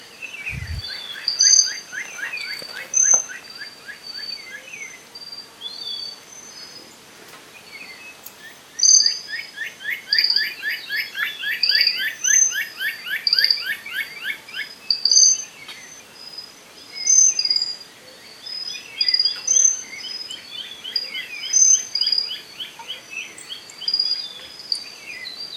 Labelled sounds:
Planalto Woodcreeper (Dendrocolaptes platyrostris)
- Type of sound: song
- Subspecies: intermedius
- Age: adult
- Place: ESEC de Murici, Murici-AL, Alagoas, Brazil
- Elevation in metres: 600
- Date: 2022-01-12 5:42